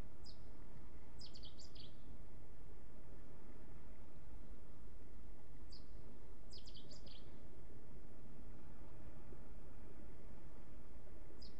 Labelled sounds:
Cetti's Warbler (Cettia cetti)
- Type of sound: song